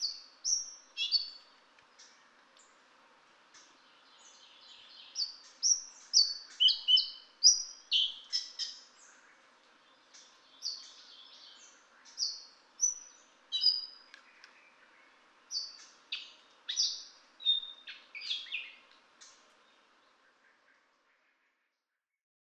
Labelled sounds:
White-tailed Crested Flycatcher (Elminia albonotata)
- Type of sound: song